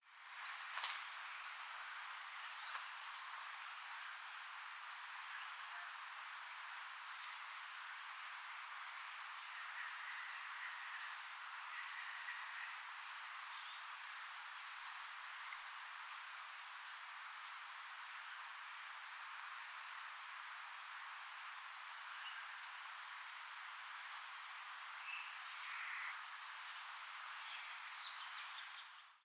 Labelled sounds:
Grey Fantail (Rhipidura albiscapa)
- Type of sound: song
- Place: Mount Remarkable National Park (near Wilmington), South Australia, Australia
- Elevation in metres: 190
- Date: 2013-07-07 10:30
- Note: Recorded slightly modified: noise removal, high-pass filtering